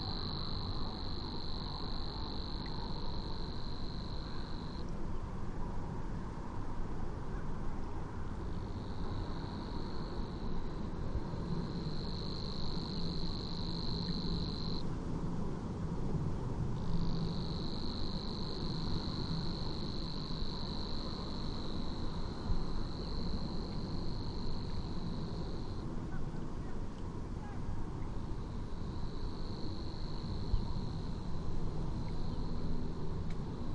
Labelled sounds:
Savi's Warbler (Locustella luscinioides)
- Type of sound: song